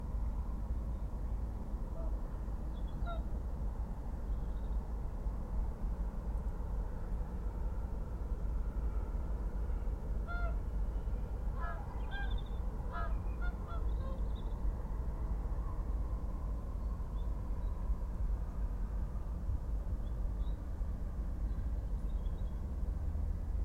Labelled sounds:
Whooper Swan (Cygnus cygnus)
- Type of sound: nocturnal flight call
- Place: Jarrow, County Durham, Great Britain, United Kingdom
- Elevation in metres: 30
- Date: 2021-03-31 01:35